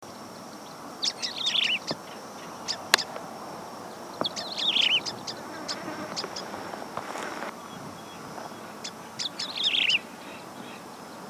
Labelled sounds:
Levaillant's Cisticola (Cisticola tinniens)
- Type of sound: song
- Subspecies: tinniens
- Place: Benfontijn Gamereserve, Lejweleputswa, Free State, South Africa
- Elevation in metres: 1200
- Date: 2013-01-05